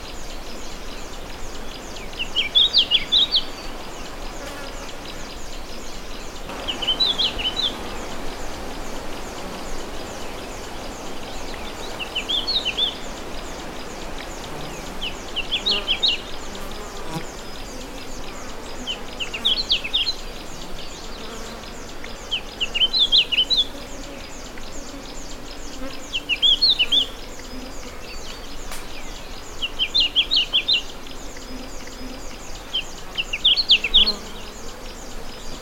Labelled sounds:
Bianchi's Warbler (Phylloscopus valentini)
- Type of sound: song